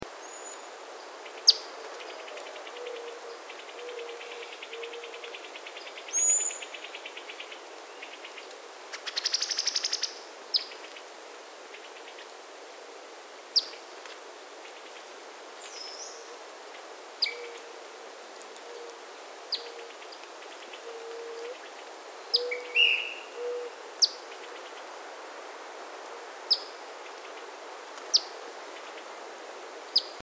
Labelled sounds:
Eastern Phoebe (Sayornis phoebe)
- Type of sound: call
- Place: Cottonwood Canyon, Las Animas County, Colorado, United States
- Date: 2007-04-20 10:50